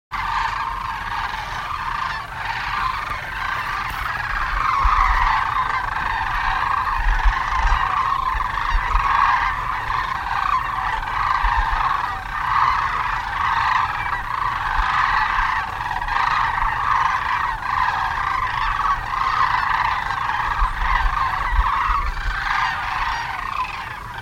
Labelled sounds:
Sandhill Crane (Antigone canadensis)
- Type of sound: call
- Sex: female, male
- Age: adult
- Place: Othello, Grant County, Washington, United States
- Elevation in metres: 220
- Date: 2020-04-04 18:28
- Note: Flock gathering in farm field towards dusk during northward migration. Recorded with Voice Record Pro on iPhone7, normalized to -3dB and converted to mp3. Beginning and end trimmed to remove noises by the recordist but otherwise no modifications